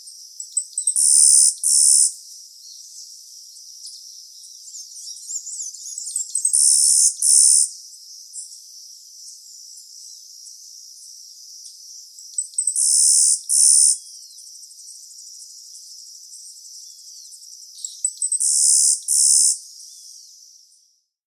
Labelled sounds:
Yellow-browed Sparrow (Ammodramus aurifrons)
- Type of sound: song
- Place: Parroquia Timbara (Ciclo Ruta - Zamora Chinchipe), Ecuador
- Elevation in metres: 1000
- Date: 2015-01-03 09:00